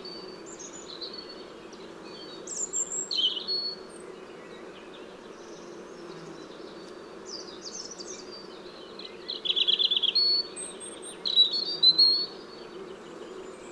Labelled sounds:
European Robin (Erithacus rubecula)
- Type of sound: song